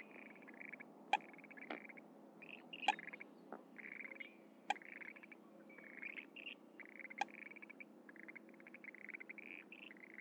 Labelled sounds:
Western Grebe (Aechmophorus occidentalis)